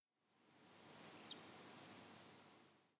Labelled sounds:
Eurasian Skylark (Alauda arvensis)
- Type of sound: nocturnal flight call
- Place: Cordes-sur-Ciel, Tarn, Occitanie, France
- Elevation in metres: 280
- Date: 2020-03-11 03:00
- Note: High-pass filtered (1000Hz, 6dB)